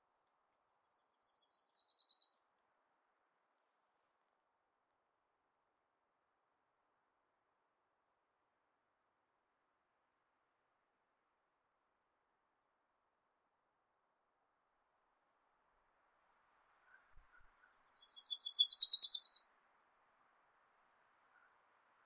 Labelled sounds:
Grace's Warbler (Setophaga graciae)
- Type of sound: song
- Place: Reef Campground, Carr Canyon, Cochise, Co., AZ, United States
- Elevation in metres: 2200
- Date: 2019-04-10 08:00